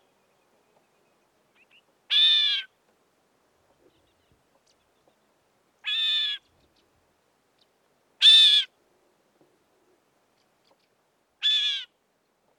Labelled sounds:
Cape Longclaw (Macronyx capensis)